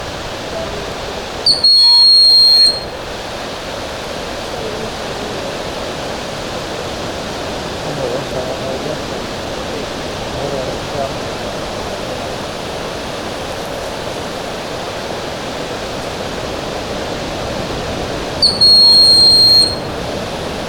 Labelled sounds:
Broad-winged Hawk (Buteo platypterus)
- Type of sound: call
- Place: Costa Rica Dominical, Costa Rica
- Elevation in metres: 10
- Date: 1992-03-27